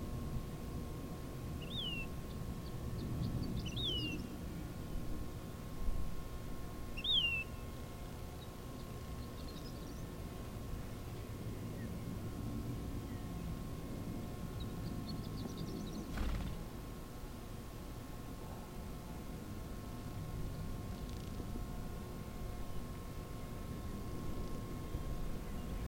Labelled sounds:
Say's Phoebe (Sayornis saya)
- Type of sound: song